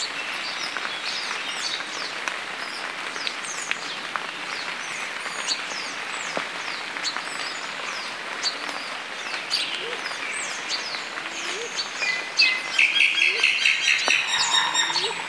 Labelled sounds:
Common Myna (Acridotheres tristis)